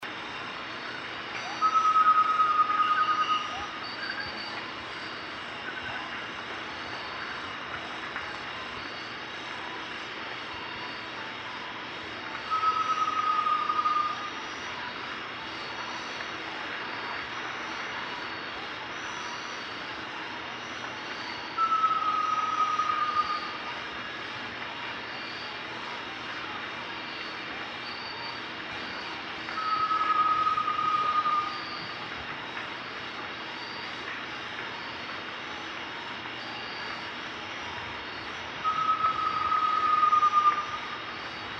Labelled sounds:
Amazonian Pygmy Owl (Glaucidium hardyi)
- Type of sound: song
- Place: Parque Estadual Chandless, Santa Rosa do Purus, Acre, Brazil
- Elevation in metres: 265
- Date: 2008-08-04 18:54